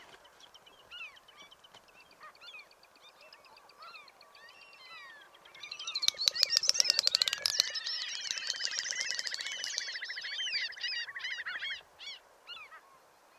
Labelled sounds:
Great Snipe (Gallinago media)
- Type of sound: song
- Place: Kvaløya, Tromsø, Troms, Norway
- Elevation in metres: 15
- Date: 2014-06-13 23:00
- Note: Zoom H6 Telinga stereo Filtered Low ab. 400 Hz in Audacity